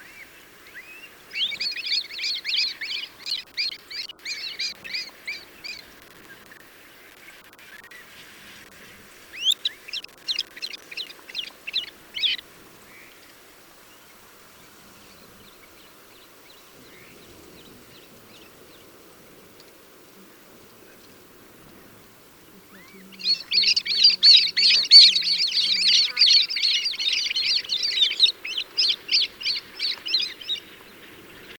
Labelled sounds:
Biscutate Swift (Streptoprocne biscutata)
- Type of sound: flight call